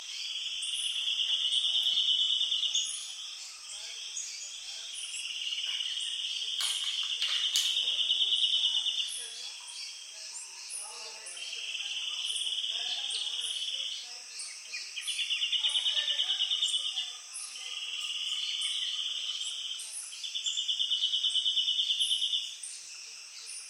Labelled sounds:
Trilling Gnatwren (Ramphocaenus melanurus)
- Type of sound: song
- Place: Roura, Crique Saint-Georges, French Guiana
- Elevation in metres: 10
- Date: 2019-01-06 11:30